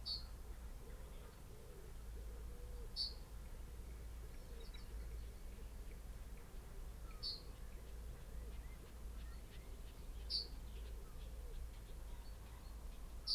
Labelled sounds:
Yellowhammer (Emberiza citrinella)
- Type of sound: call